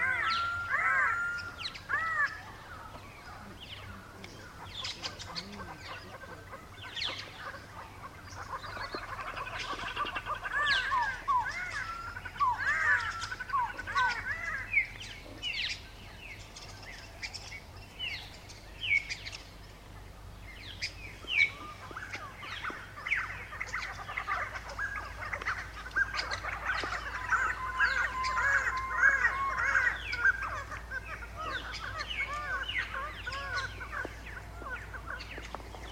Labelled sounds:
Grey-crowned Babbler (Pomatostomus temporalis)